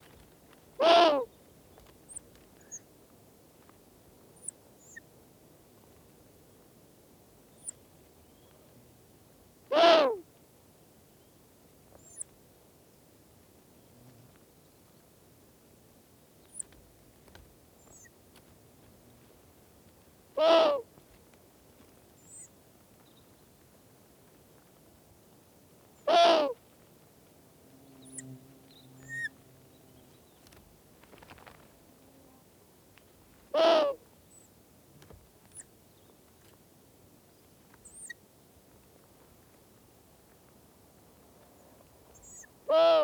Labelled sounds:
Long-eared Owl (Asio otus)
- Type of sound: call
- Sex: female
- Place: Wark Forest, Northumberland, United Kingdom
- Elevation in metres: 260
- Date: 1994-05-28 21:30
- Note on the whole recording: nest call, louder version used to attract male with food; very close, mic in nest